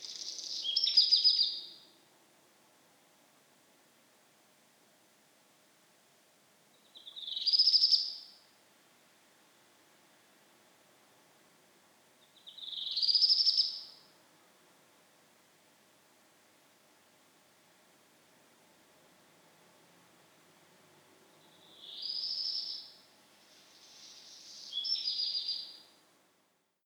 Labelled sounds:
Black Redstart (Phoenicurus ochruros)
- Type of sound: song